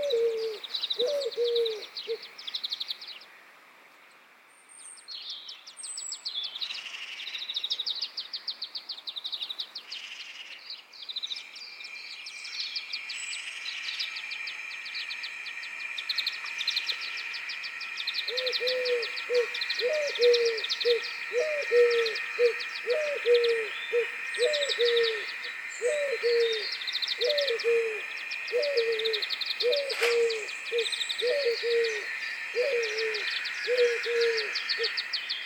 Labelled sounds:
Eurasian Collared Dove (Streptopelia decaocto)
- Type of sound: call